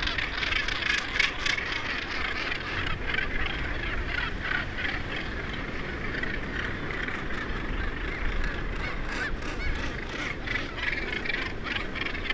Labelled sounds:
Northern Gannet (Morus bassanus)